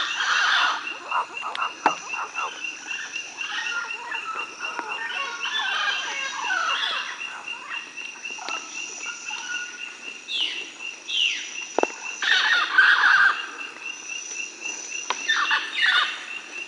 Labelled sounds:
Yellow-crowned Amazon (Amazona ochrocephala)